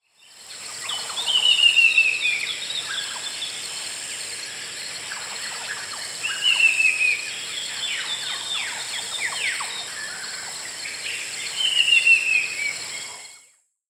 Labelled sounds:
Little Bronze Cuckoo (Chrysococcyx minutillus)
- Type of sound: song
- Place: Daintree National Park (near Noah), Queensland, Australia
- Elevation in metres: 120
- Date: 2013-11-21 07:00